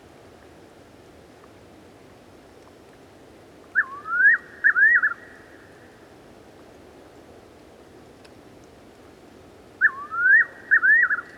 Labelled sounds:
Fiery-necked Nightjar (Caprimulgus pectoralis)
- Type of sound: song